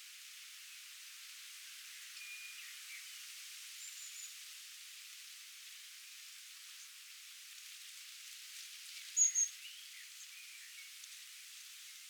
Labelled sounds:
Long-tailed Tit (Aegithalos caudatus)
- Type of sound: call